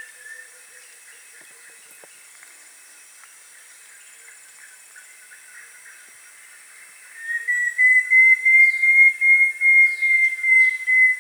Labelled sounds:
Chocolate-backed Kingfisher (Halcyon badia)
- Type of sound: song